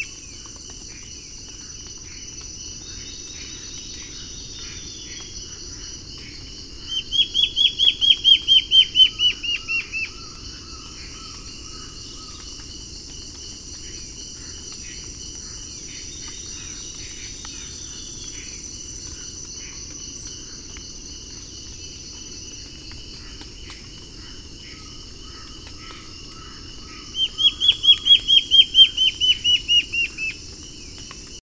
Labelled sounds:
Black-faced Antbird (Myrmoborus myotherinus)
- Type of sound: song